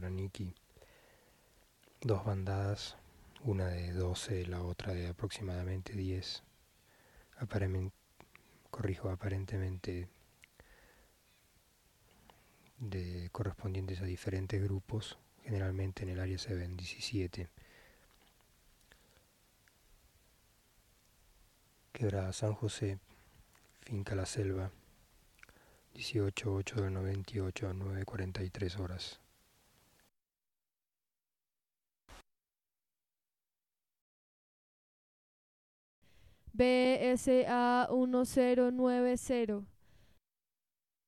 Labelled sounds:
Golden-plumed Parakeet (Leptosittaca branickii)
- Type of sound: call